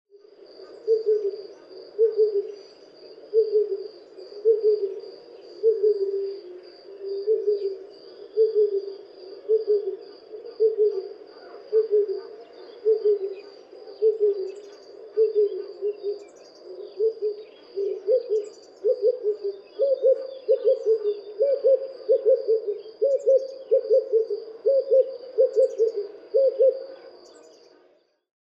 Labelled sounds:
Red-eyed Dove (Streptopelia semitorquata)
- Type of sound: call and song
- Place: Lake Bishoftu, Ethiopia
- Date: 2015-12-19 6:30